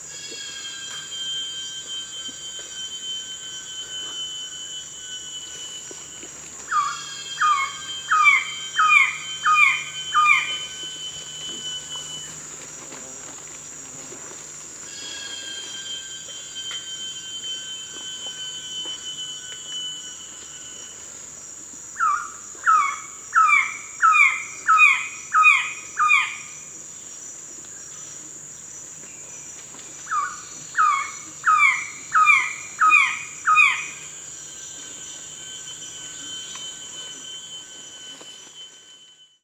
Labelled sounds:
Red-naped Trogon (Harpactes kasumba)
- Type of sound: song